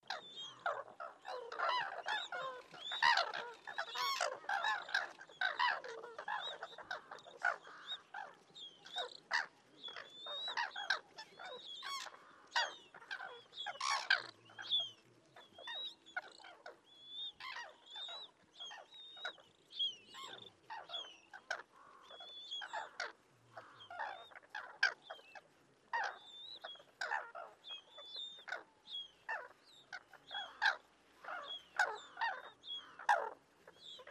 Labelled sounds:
Red-crowned Crane (Grus japonensis)
- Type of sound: call
- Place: Kushiro, Japan
- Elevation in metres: 40
- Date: 2015-01-20 14:00